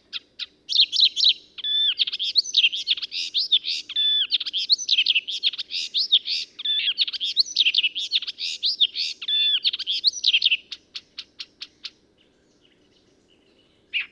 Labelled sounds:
Blyth's Reed Warbler (Acrocephalus dumetorum)
- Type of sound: song